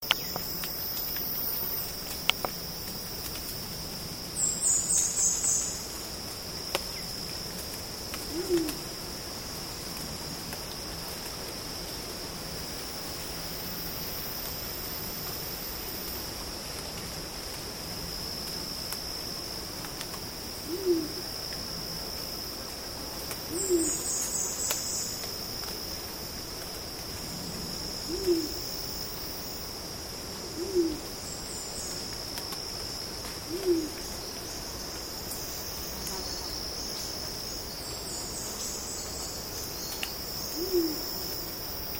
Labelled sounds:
Yellow-breasted Fruit Dove (Ptilinopus occipitalis)
- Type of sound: call
- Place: Mount Guiting Guiting Sibuyan Island, Philippines
- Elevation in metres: 500
- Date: 2014-02-22 10:00